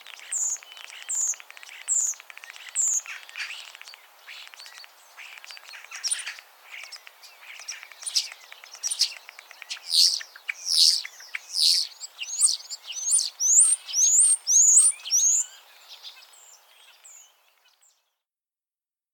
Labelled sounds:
Common Starling (Sturnus vulgaris)